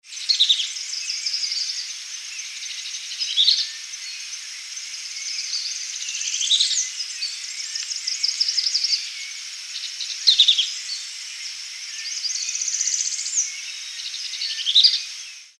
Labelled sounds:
Mouse-colored Tyrannulet (Phaeomyias murina)
- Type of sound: song
- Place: PN Chaco, Chaco, Argentina
- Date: 1998-08-12